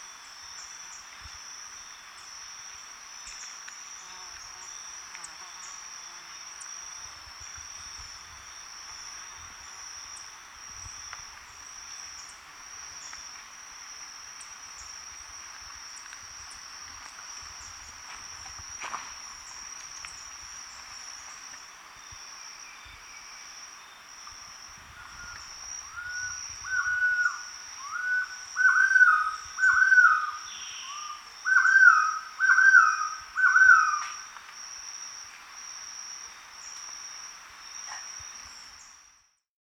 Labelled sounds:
Golden-headed Quetzal (Pharomachrus auriceps)
- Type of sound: song